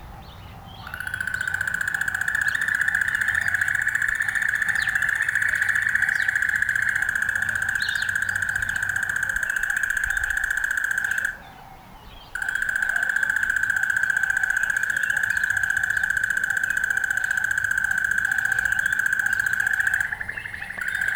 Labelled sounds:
Crested Barbet (Trachyphonus vaillantii)
- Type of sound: call